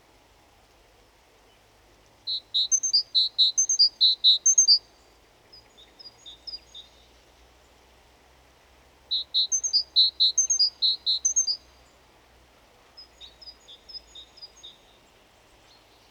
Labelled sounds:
Great Tit (Parus major)
- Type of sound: song